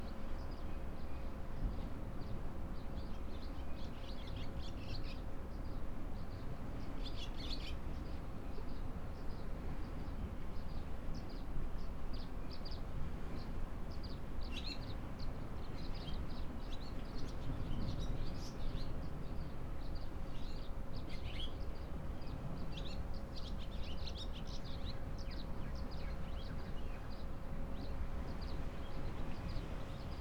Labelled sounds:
Barn Swallow (Hirundo rustica)
- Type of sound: dawn song
- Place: Municipality Of Leamington (near Wheatley), Essex County, Ontario, Canada
- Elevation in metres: 180
- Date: 2023-05-14 05:25